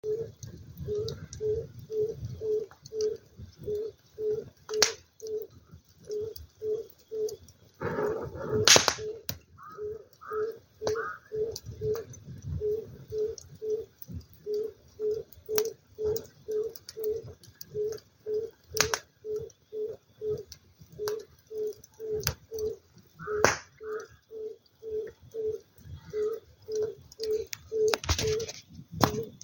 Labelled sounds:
African Finfoot (Podica senegalensis)
- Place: Viwengi, Kilolo, Iringa Region, Tanzania
- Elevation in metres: 1600
- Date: 2023-07-26 17:58
- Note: Habitat: Reedbeds and Riverine Woodland along the Little Ruaha River